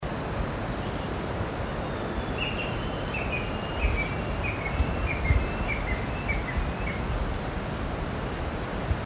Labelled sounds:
Strong-billed Woodcreeper (Xiphocolaptes promeropirhynchus)
- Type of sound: song
- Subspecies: promeropirhynchus
- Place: Zamora-Chinchipe: Reserva Tapichalaca, near Q. Cristopher Parson, Ecuador
- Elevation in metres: 2100
- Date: 2004-02-03 18:50